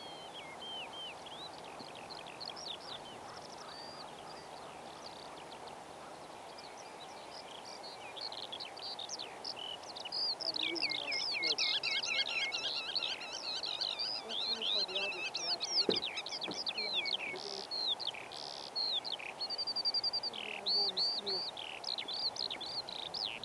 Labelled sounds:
Eurasian Skylark (Alauda arvensis)
- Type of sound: song